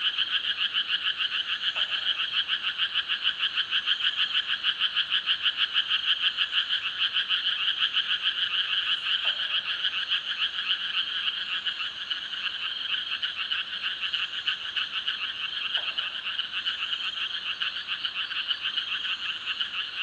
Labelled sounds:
Broad-palmed Frog (Litoria latopalmata)
- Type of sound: advertisement call